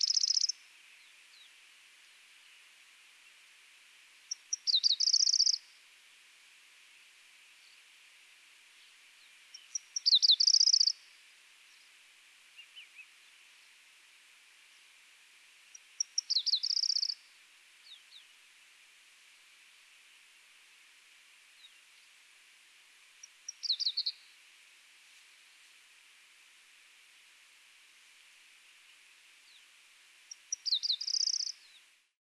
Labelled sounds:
Yellow-streaked Warbler (Phylloscopus armandii)